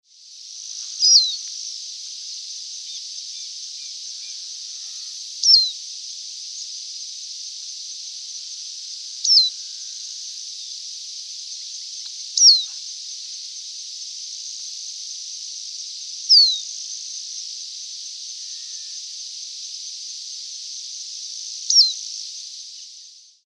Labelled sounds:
Tawny-bellied Seedeater (Sporophila hypoxantha)
- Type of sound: song
- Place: Arroyo Saladillo, 25 de Mayo, Buenos Aires, Argentina
- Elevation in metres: 25
- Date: 2006-02-17